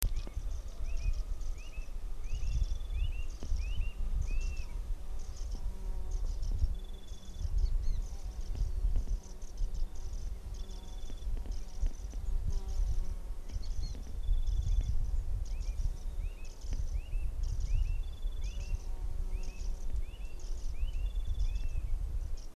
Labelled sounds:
Bright-rumped Attila (Attila spadiceus)
- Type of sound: song
- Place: RNA El Dorado, Sierra de Santa Marta, Magdalena, Colombia
- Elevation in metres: 1800
- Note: Former mystery 1155